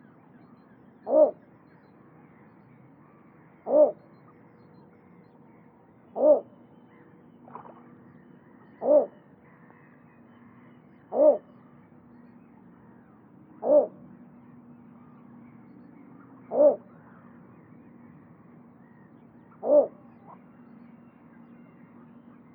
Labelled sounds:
Little Bittern (Ixobrychus minutus)
- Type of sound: song